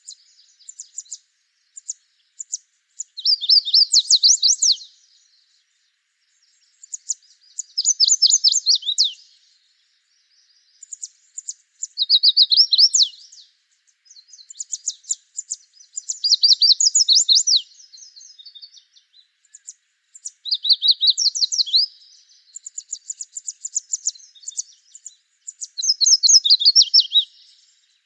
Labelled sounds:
American Yellow Warbler (Setophaga aestiva)